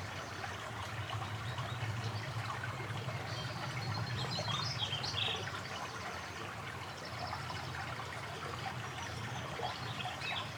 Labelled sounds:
Black-headed Grosbeak (Pheucticus melanocephalus)
- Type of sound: song